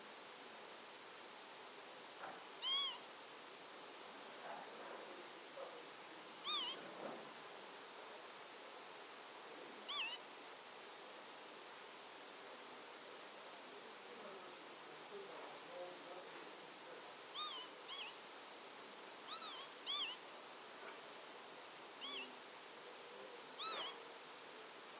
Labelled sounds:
Northern Lapwing (Vanellus vanellus)
- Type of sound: nocturnal flight call
- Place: Pinneberg (near Helgoland), Schleswig-Holstein, Germany
- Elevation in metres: 0
- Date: 2022-10-30 20:49